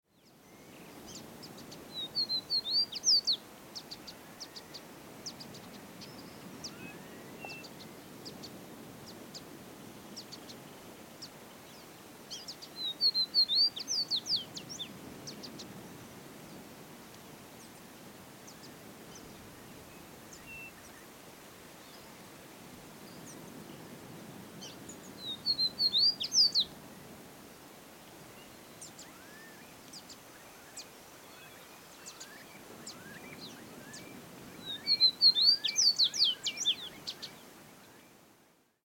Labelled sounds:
Ruddy-breasted Seedeater (Sporophila minuta)
- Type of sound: song
- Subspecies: minuta
- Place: Mana, rice fields, French Guiana
- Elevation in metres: 2
- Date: 2008-07-01
- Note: natural recording ; song from a male